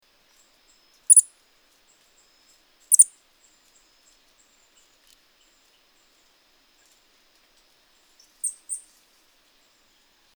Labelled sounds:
Star-chested Treerunner (Margarornis stellatus)
- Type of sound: call
- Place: RNA Las Tangaras, Choco, Colombia
- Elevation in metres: 1900
- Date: 2011-06-24 13:00